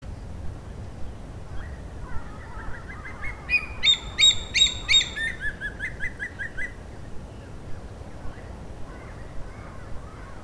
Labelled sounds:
Common Black Hawk (Buteogallus anthracinus)
- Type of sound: call
- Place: Provincia de Guanacaste, Costa Rica
- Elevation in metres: 50
- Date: 2017-01-22 09:00